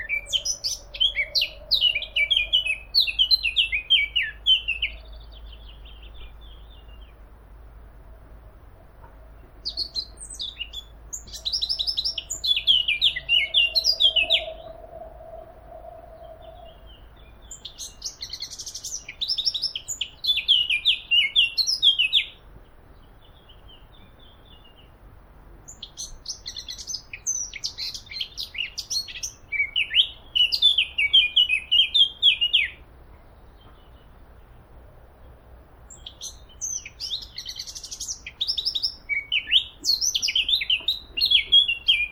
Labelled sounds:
Eurasian Blackcap (Sylvia atricapilla)
- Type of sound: song